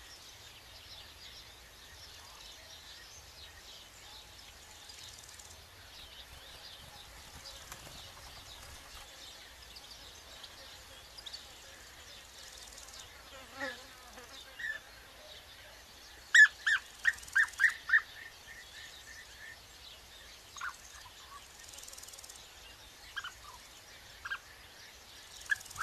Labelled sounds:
European Bee-eater (Merops apiaster)